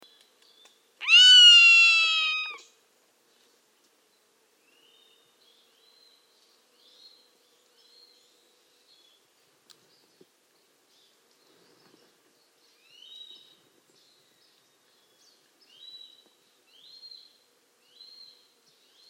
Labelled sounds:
Zone-tailed Hawk (Buteo albonotatus)
- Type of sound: call
- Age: adult
- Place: Guadalupe Canyon, Peloncillo Mountains, Cochise County, Arizona, United States
- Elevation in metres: 1200
- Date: 2020-08-22 07:30
- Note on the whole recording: adult, perched near its fledged, dependent young bird, so calling possibly related to my presence, but not clearly agitated, and calls highly intermittent; three calls (start, 0:41, 2:30); the last is the one really clean call